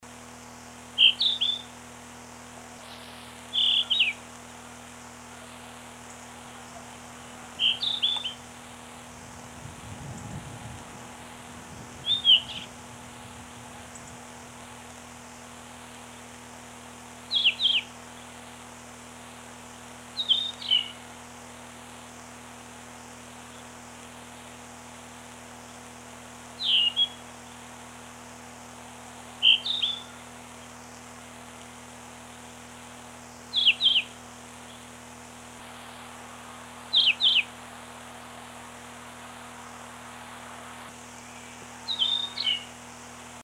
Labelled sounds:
Yellow-rumped Flycatcher (Ficedula zanthopygia)
- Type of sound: song
- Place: Bychikha, Khabarovsky District, Khabarovsk Krai, Russian Federation
- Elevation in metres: 80
- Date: 1994-05-23 10:00